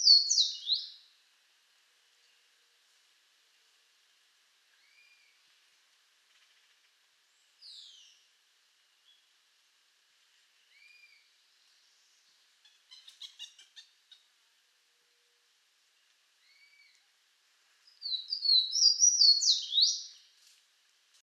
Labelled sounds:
Fan-tailed Warbler (Basileuterus lachrymosus)
- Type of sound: song